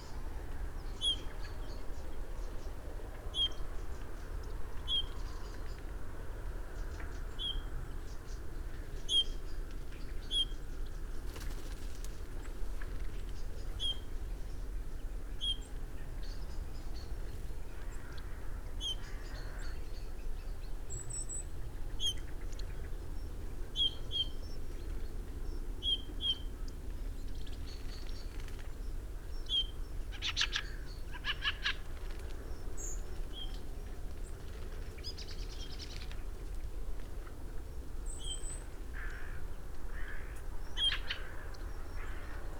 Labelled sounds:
Eurasian Bullfinch (Pyrrhula pyrrhula)
- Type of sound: call